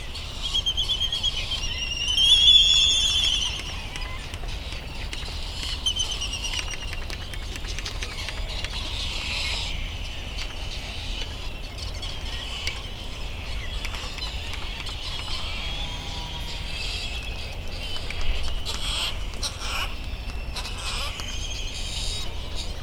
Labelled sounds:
Laysan Albatross (Phoebastria immutabilis)